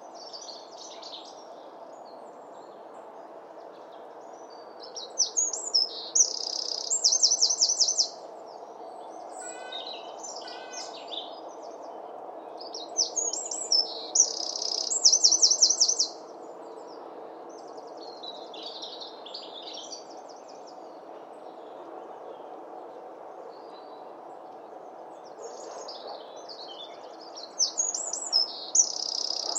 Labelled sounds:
Eurasian Wren (Troglodytes troglodytes)
- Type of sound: song